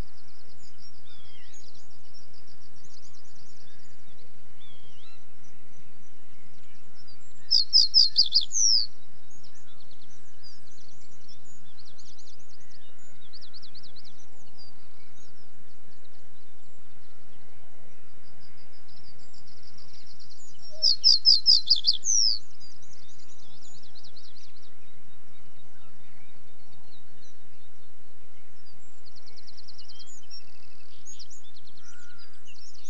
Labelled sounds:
Common Reed Bunting (Emberiza schoeniclus)
- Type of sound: song